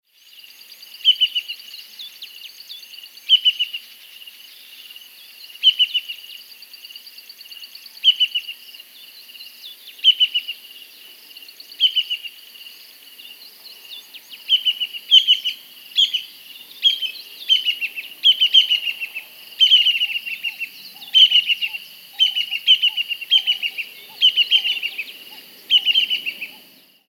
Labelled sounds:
Brown-hooded Kingfisher (Halcyon albiventris)
- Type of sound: call, song
- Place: Wilge River Valley, Bronkhorstspruit, Gauteng, South Africa
- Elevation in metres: 1300
- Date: 2016-12-31 09:00
- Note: Calling from a low perch and then flying around in excitement, and interacting with a second bird towards the end of the recording. Habitat shady woodland in a valley